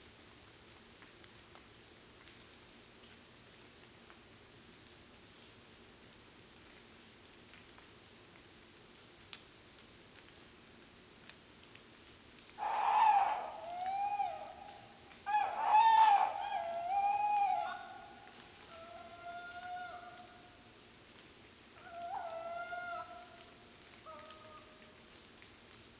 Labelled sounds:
Tawny Owl (Strix aluco)